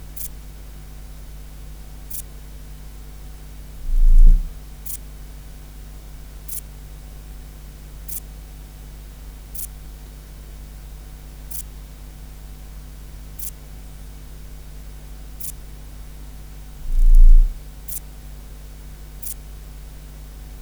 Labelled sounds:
Maquis Bush-cricket (Rhacocleis silvestrii)
- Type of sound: calling song